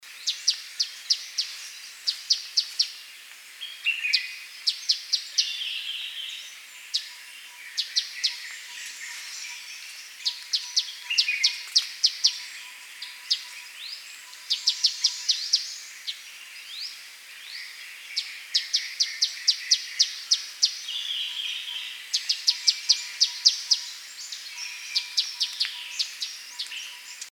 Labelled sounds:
Northern Double-collared Sunbird (Cinnyris reichenowi)
- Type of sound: call
- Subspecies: reichenowi
- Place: Rondo Retreat garden and nearby trail system, Kakamega Forest, Kakamega County, Kenya
- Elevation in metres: 1600
- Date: 2018-11-22 15:39